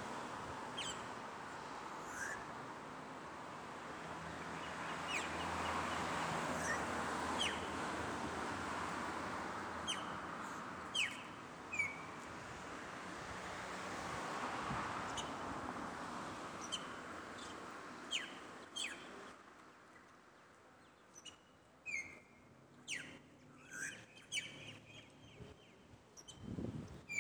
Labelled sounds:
Australasian Figbird (Sphecotheres vieilloti)
- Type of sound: song